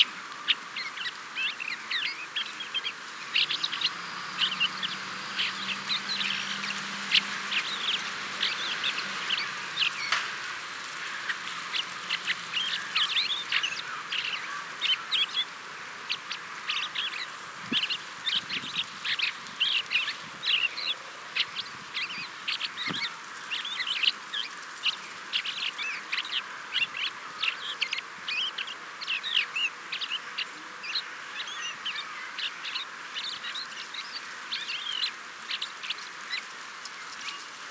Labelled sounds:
Fieldfare (Turdus pilaris)